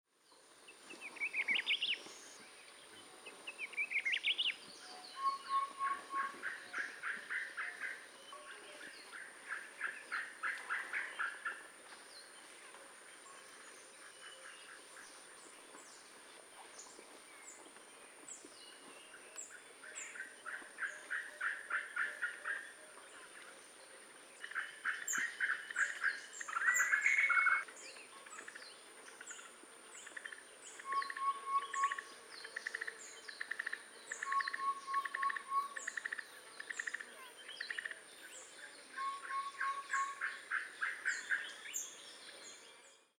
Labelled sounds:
Yellow-whiskered Greenbul (Eurillas latirostris)
- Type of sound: call
- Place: Kakum NP, Ghana
- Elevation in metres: 140
- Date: 2017-11-06 10:50